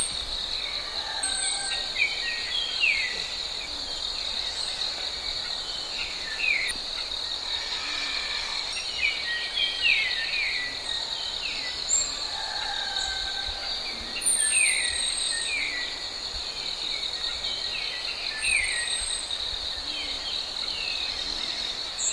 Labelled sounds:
Philippine Bulbul (Hypsipetes philippinus)
- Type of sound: call
- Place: Mount Kitanglad, Mindanao, Philippines
- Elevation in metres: 2500
- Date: 2015-01-20 08:00